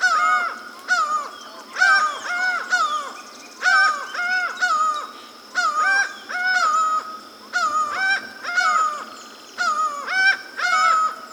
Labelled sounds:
Laughing Falcon (Herpetotheres cachinnans)